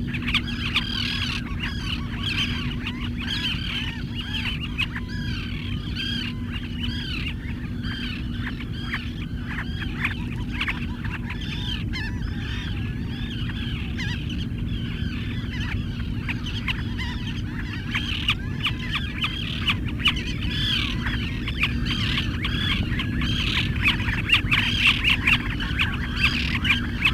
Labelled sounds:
Semipalmated Plover (Charadrius semipalmatus)
- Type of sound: call